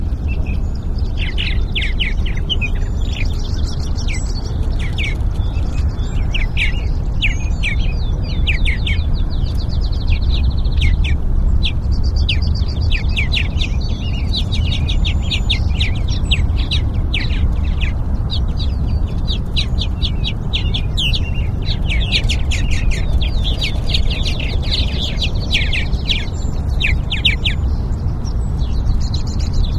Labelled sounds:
Purple Martin (Progne subis)
- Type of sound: call, song
- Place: Ruthven Park, York, Haldimand County, Ontario, Canada
- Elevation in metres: 180
- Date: 2014-05-09 09:00
- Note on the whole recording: Habitat: Meadow and gravel parking lot near Martin box; Carolinian forest around the meadow Behavior: I was not present for the entire recording, but the recorder was pointed at a couple of purple martin houses in which an active colony was residing. The recording suffers from wind noise at times, but is quite clear at other times